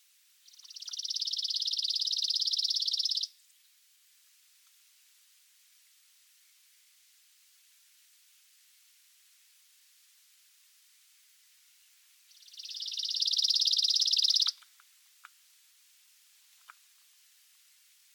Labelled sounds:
Chipping Sparrow (Spizella passerina)
- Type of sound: song